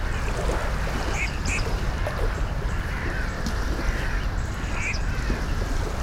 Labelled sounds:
Red-crested Pochard (Netta rufina)
- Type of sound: call
- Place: Lausanne, Lausanne, Vaud, Switzerland
- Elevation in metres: 380
- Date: 2016-12-25 08:00
- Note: there where Tufted duck, Red-crested pochard, Mallard ... on the lake